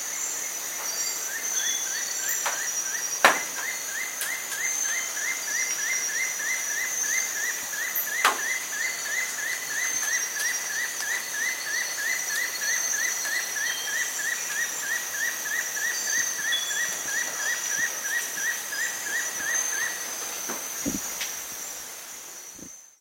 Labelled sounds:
Spotted Puffbird (Bucco tamatia)
- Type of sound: song